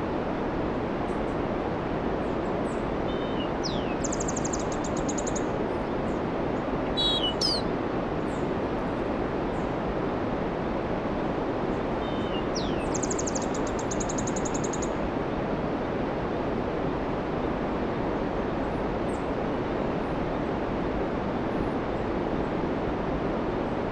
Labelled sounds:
Black-and-white Seedeater (Sporophila luctuosa)
- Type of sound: duet